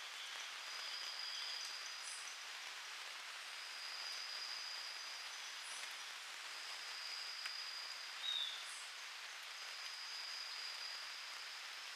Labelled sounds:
Ochre-breasted Antpitta (Grallaricula flavirostris)
- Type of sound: call